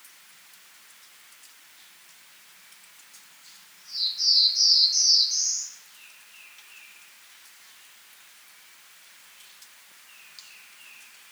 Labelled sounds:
Black-throated Blue Warbler (Setophaga caerulescens)
- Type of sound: song